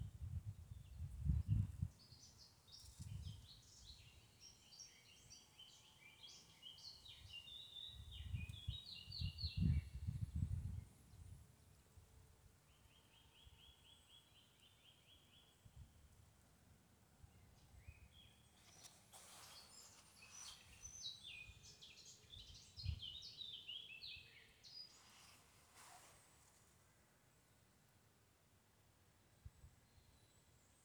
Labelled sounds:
Eurasian Blackcap (Sylvia atricapilla)
- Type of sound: song
- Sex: male
- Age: adult
- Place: Mottalciata, Provincia di Biella, Piemonte, Italy
- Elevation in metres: 280
- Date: 2023-03-03 14:47